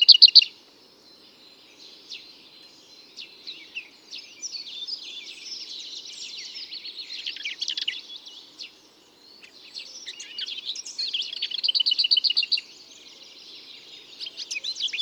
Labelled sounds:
Lesser Whitethroat (Curruca curruca)
- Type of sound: song